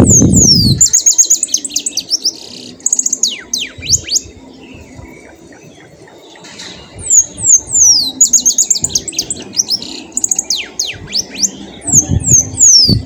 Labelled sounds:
Shiny Cowbird (Molothrus bonariensis)